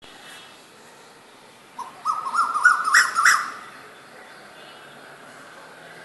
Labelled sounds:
Asian Koel (Eudynamys scolopaceus)
- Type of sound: call
- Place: Pune, Pune, Maharashtra, India
- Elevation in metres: 550
- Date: 2014-03-15 09:30
- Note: Recorded in the morning